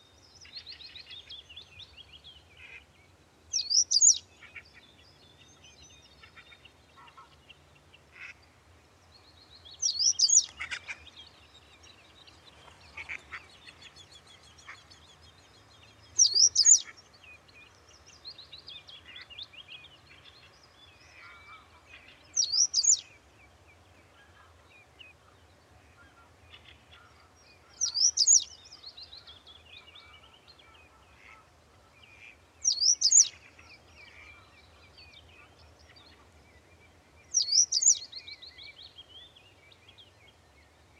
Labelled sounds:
Citrine Wagtail (Motacilla citreola)
- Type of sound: song